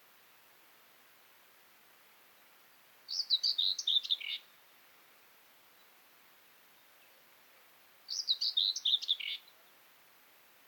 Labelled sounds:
Common Whitethroat (Curruca communis)
- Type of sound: song